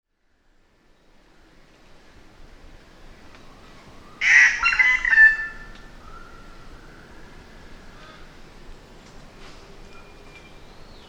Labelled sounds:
Bornean Treepie (Dendrocitta cinerascens)
- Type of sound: song
- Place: Mount Kinabalu, Sabah, Borneo, Malaysia
- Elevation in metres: 1700